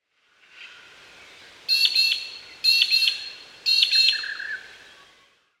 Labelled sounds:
Magpie-lark (Grallina cyanoleuca)
- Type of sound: song
- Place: Yenda, New South Wales, Australia
- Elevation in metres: 200
- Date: 2013-10-15 16:30